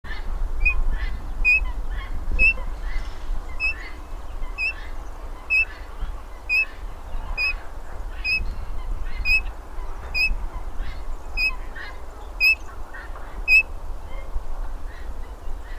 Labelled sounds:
Black-winged Kite (Elanus caeruleus)
- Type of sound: call, flight call
- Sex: female, male
- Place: espartinas, sevilla, andalucía, Spain
- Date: 2017-01-07